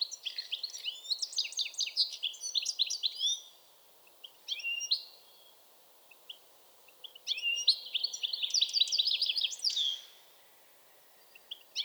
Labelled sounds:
European Goldfinch (Carduelis carduelis)
- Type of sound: song